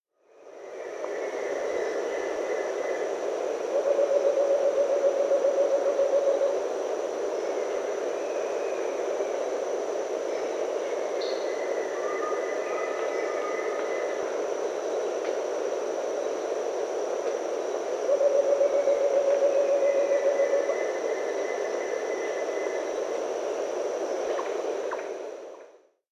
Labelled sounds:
Scarlet-hooded Barbet (Eubucco tucinkae)
- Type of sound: song
- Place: Pantiacolla Lodge, Madre de Dios, Peru
- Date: 2009-07-27 08:30
- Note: ID certainty 100%. (Archiv. tape 545 side A track 46 seq. B)